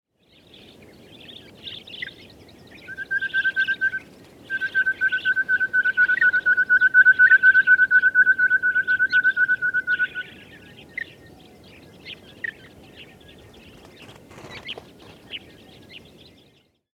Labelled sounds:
Spiny-cheeked Honeyeater (Acanthagenys rufogularis)
- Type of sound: song
- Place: Paroo Darling National Park, New South Wales, Australia
- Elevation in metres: 120
- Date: 2020-09-02 06:30